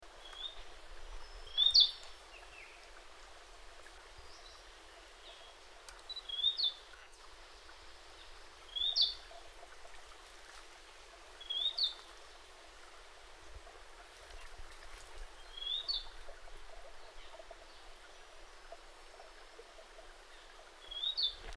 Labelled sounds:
White-spectacled Warbler (Phylloscopus intermedius)
- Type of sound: call
- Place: Dzulekie, Kohima, Nagaland, India
- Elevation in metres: 1700
- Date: 2015-05-07 12:30